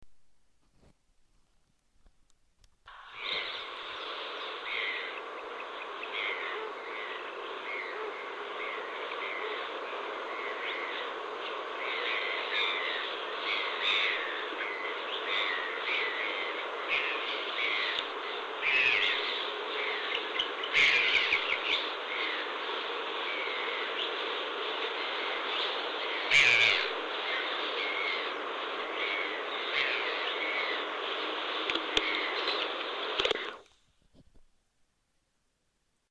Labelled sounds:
Hartlaub's Gull (Chroicocephalus hartlaubii)
- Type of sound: call
- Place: Blaauberg, South Africa
- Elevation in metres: 25
- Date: 2011-04-01